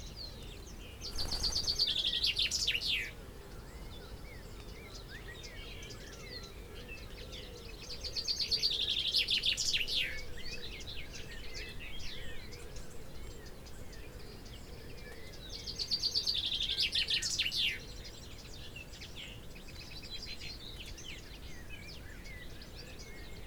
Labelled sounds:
Common Chaffinch (Fringilla coelebs)
- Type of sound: song